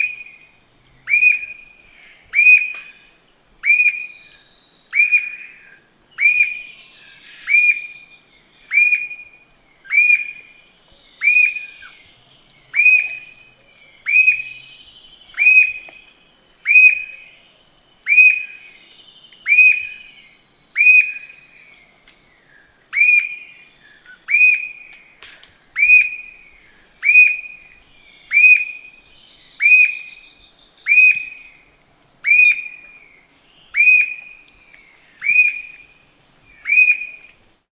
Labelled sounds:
Coppery-chested Jacamar (Galbula pastazae)